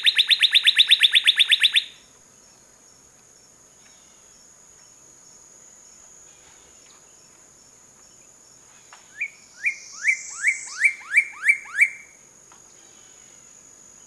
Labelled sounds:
Northern Cardinal (Cardinalis cardinalis)
- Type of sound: song